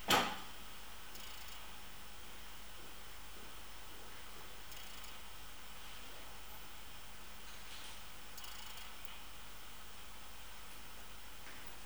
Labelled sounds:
Arnobia ocellata
- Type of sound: calling song